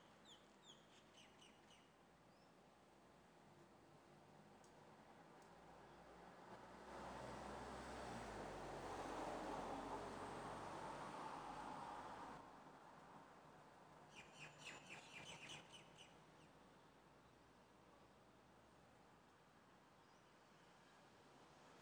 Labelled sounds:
Common Myna (Acridotheres tristis)
- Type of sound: song